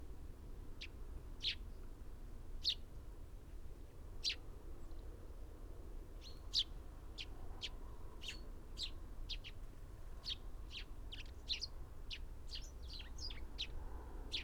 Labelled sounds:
Eurasian Tree Sparrow (Passer montanus)
- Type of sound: call, song
- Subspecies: montanus
- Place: Ryedale Disrict, (near Helperthorpe), North Yorkshire, England, United Kingdom
- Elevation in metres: 80
- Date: 2021-01-26 09:02